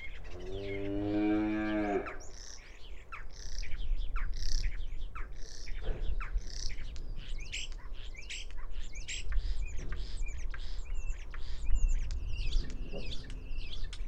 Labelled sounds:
Common Starling (Sturnus vulgaris)